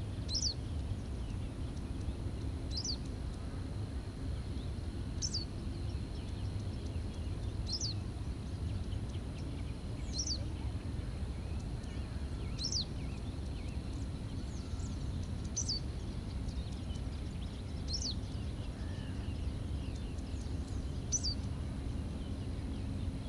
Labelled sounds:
Western Yellow Wagtail (Motacilla flava)